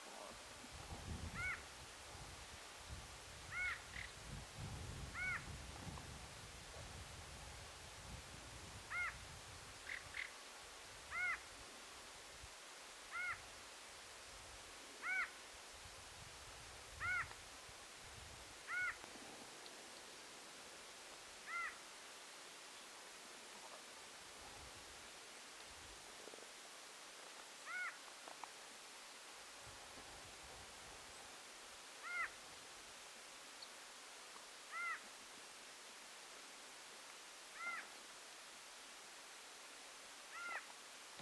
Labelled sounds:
Variable Antshrike (Thamnophilus caerulescens)
- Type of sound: call
- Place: Machareti, Luis Calvo, Chuquisaca Department, Bolivia
- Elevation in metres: 360
- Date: 2022-05-31 8:05